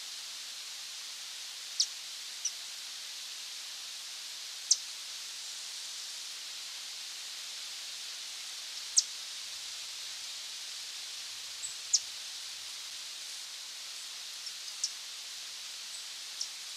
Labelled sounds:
Cinnamon Flycatcher (Pyrrhomyias cinnamomeus)